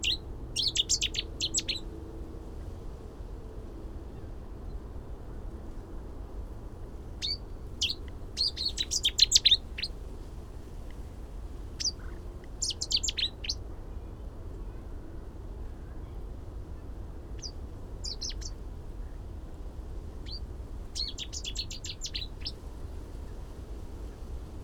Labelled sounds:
Cetti's Warbler (Cettia cetti)
- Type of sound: song
- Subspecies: cetti
- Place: City of Leeds (near Swillington), West Yorkshire, England, United Kingdom
- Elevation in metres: 10
- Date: 2018-09-22 11:38